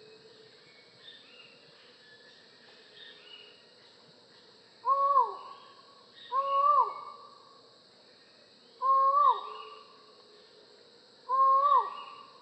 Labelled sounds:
Collared Forest Falcon (Micrastur semitorquatus)
- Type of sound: call